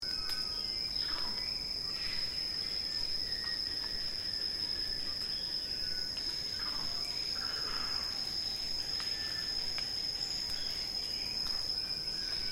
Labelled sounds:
Yellow Longbill (Macrosphenus flavicans)
- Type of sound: song
- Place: Mbam et Djerem National Park, WCS research station for Chimpanzee studies, main camp, Cameroon
- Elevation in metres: 750
- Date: 2019-03-04 08:30